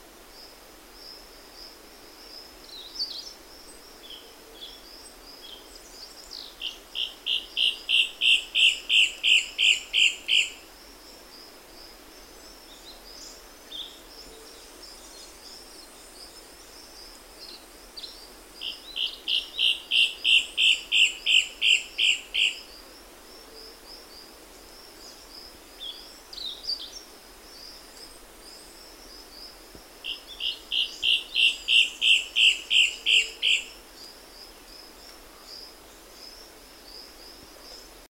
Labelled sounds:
Black-billed Scythebill (Campylorhamphus falcularius)
- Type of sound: song